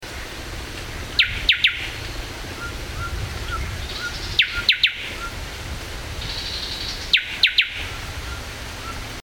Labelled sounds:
Buff-breasted Wren (Cantorchilus leucotis)
- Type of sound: call
- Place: Ixiamas, Iturralde, La Paz Department, Bolivia
- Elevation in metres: 160
- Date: 2019-08-21 08:46